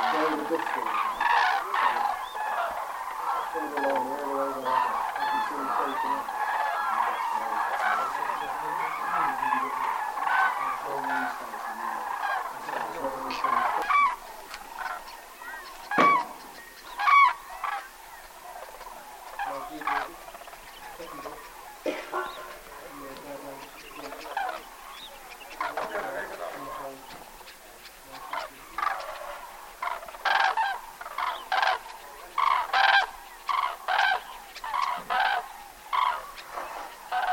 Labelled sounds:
Common Crane (Grus grus)
- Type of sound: call